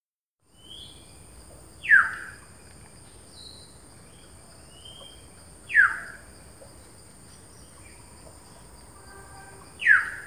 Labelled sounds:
Black-hooded Oriole (Oriolus xanthornus)
- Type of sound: call
- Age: adult
- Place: Gauhati University Botanical Garden, Guwahati, Kamrup, Assam, India
- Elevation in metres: 60
- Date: 2019-07-22 17:00